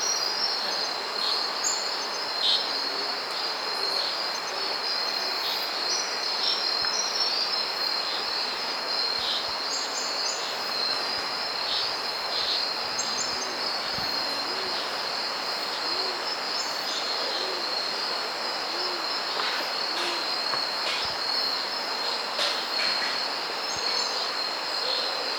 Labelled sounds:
Snowy-browed Flycatcher (Ficedula hyperythra)
- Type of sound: call